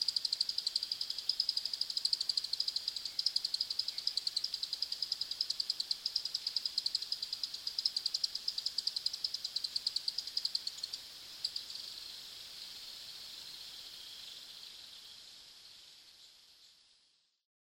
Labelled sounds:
Violet-capped Woodnymph (Thalurania glaucopis)
- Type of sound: song